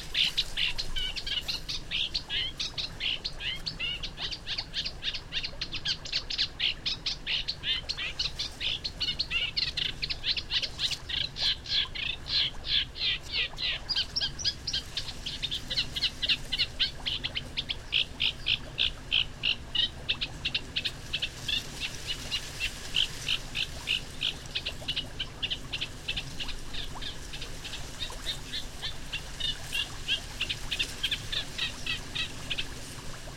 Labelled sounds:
Eurasian Reed Warbler (Acrocephalus scirpaceus)